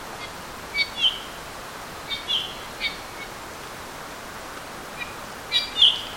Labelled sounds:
Apapane (Himatione sanguinea)
- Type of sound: call
- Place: Volcano, Hawaii County, Hawaii, United States
- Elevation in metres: 1300
- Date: 2017-08-13 16:22
- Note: Recorded the comment "Most likely Apapane". No idea where I got that idea from and haven't been able to find anything similar on XC. Sony PCM-M10 internal microphones with Reinhardt windscreen